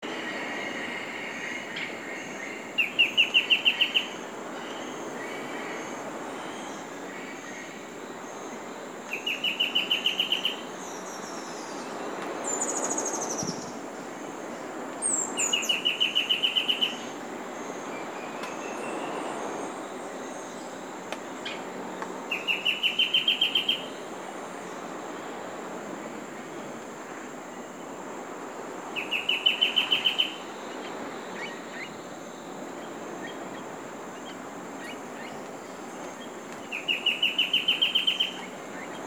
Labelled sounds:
Dusky Antbird (Cercomacroides tyrannina)
- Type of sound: song
- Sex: male
- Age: adult
- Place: Yard, Boca del Drago, Isla Colon, Bocas del Toro, Panama
- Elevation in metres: 10
- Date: 2019-10-22 09:30
- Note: Pair foraging in front yard; recorded from window of house